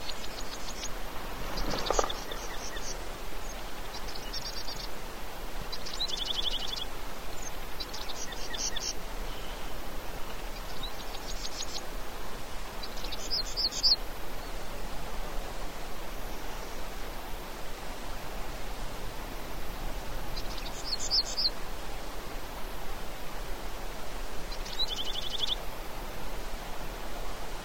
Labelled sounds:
Grass Wren (Cistothorus platensis)
- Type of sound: song